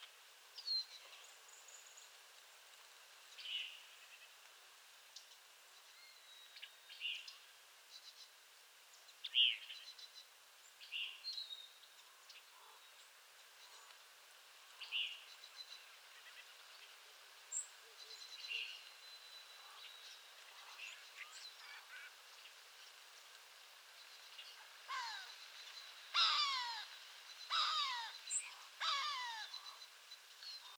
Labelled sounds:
Cooper's Hawk (Accipiter cooperii)
- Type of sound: call